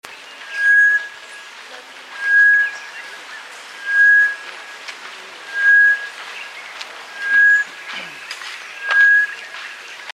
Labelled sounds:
Tropical Boubou (Laniarius major)
- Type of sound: call
- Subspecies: limpopoensis
- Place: Pafuri Picnic Area-Kruger, Limpopo, South Africa
- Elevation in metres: 200
- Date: 2009-12-23 9:40